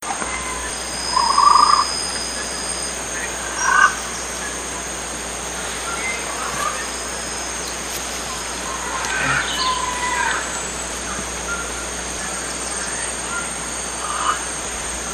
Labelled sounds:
Scarlet Macaw (Ara macao)
- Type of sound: song
- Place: Presidente Figueiredo, Amazonas, Brazil
- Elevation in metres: 70
- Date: 2019-07-31 17:49